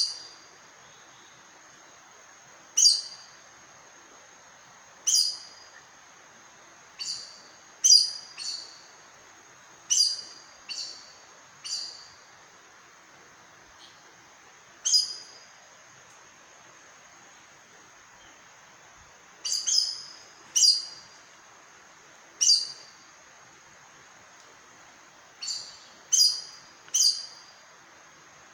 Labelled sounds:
Collared Aracari (Pteroglossus torquatus)
- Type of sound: song